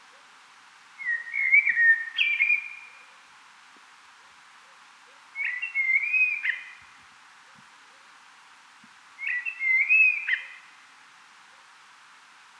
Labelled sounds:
Common Blackbird (Turdus merula)
- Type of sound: song
- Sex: male
- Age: adult
- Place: Rundhaug, Målselv, Troms, Norway
- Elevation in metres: 40
- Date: 2020-05-01 05:00
- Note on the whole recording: Mixpre2, telinga stereo, MK2 32 bit floating file to mp3